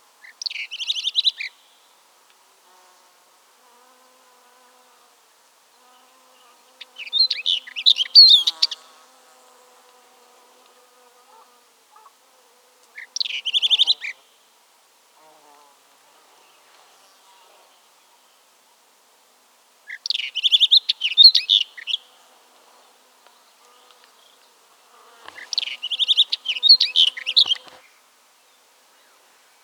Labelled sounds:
Black Wheatear (Oenanthe leucura)
- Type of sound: song